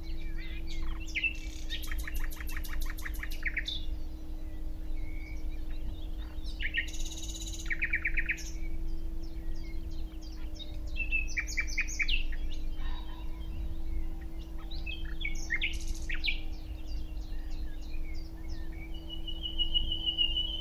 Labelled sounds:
Common Nightingale (Luscinia megarhynchos)
- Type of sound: song